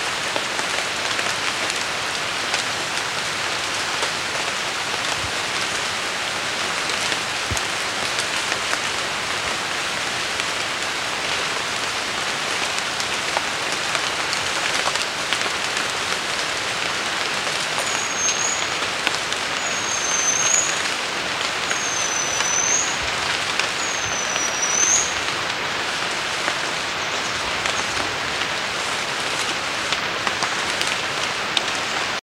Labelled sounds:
Andean Laniisoma (Laniisoma buckleyi)
- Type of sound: song